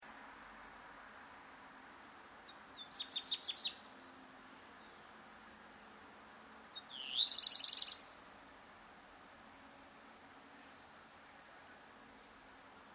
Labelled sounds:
Black Redstart (Phoenicurus ochruros)
- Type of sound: song
- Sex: male
- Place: Esparreguera, Baix Llobregat, Catalunya, Spain
- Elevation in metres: 240
- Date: 2020-10-18 09:00